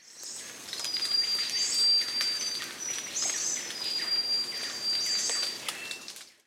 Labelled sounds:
Black-throated Robin (Plesiodryas albonotata)
- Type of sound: call
- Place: near Kumul Lodge, Enga province, Papua New Guinea
- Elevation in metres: 2400
- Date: 2012-07-24 09:00